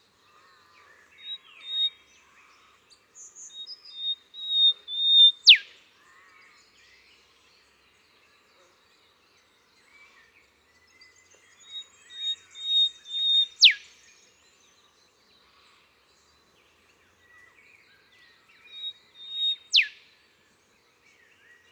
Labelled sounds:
Australian Golden Whistler (Pachycephala pectoralis)
- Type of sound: song